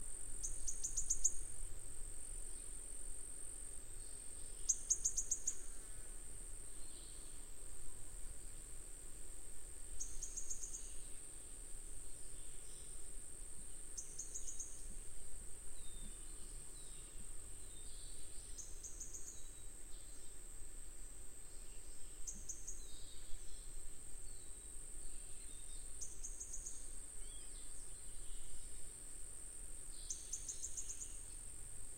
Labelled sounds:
Red-headed Tanager (Piranga erythrocephala)
- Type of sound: song
- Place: State of Mexico, Mexico
- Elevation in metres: 1200
- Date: 2014-06-28 12:00
- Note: pine oak forest